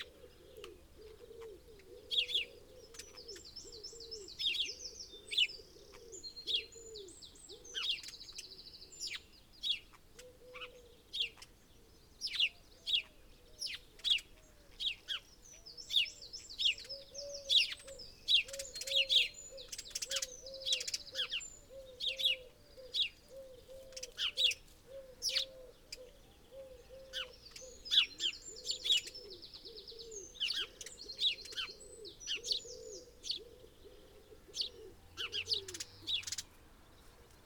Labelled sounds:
House Sparrow (Passer domesticus)
- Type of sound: call